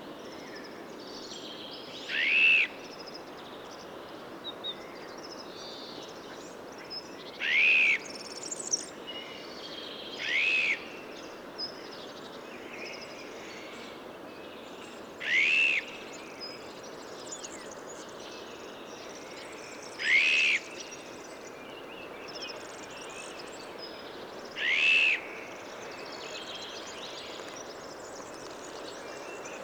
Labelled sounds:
Iberian Magpie (Cyanopica cooki)
- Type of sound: call